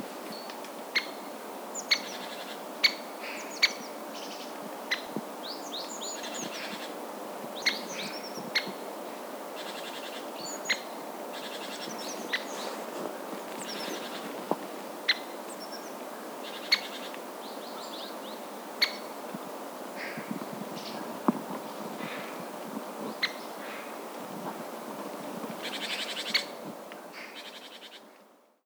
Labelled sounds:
Great Spotted Woodpecker (Dendrocopos major)
- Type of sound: call